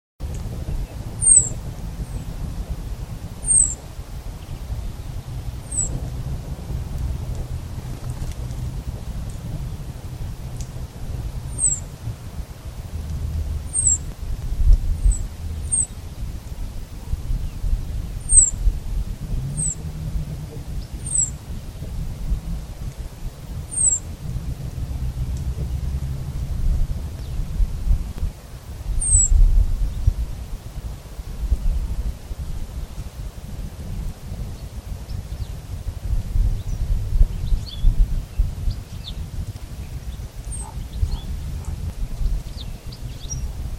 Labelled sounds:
Cirl Bunting (Emberiza cirlus)
- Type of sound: call
- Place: Borovata gora, Strelcha, Pazardzhik Province, Bulgaria
- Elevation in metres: 480
- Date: 2015-03-31 14:19